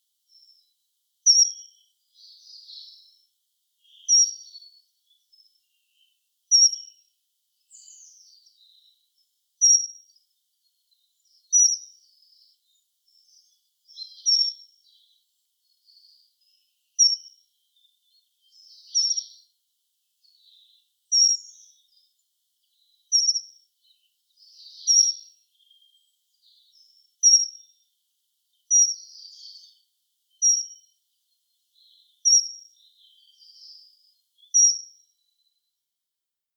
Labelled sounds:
Dunnock (Prunella modularis)
- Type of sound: call